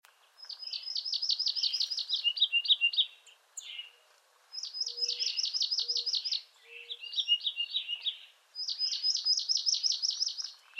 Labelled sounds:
Dark-eyed Junco (Junco hyemalis)
- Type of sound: song
- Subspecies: dorsalis
- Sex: male
- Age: adult
- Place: Strayhorse Campground area, Greenlee County, Arizona, United States
- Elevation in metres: 2300
- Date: 2019-05-31 09:38
- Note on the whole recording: 4 m up on one of the lower branches of a pine tree; interval shortened at 1:28, then 5 m up on a branch low in a pine, this section louder, different song type